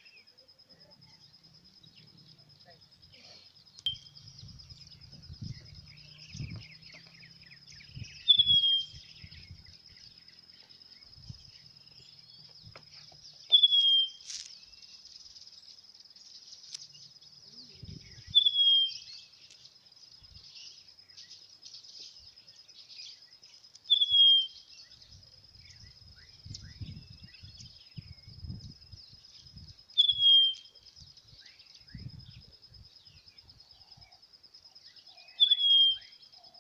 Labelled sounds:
Rosy-patched Bushshrike (Telophorus cruentus)
- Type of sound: song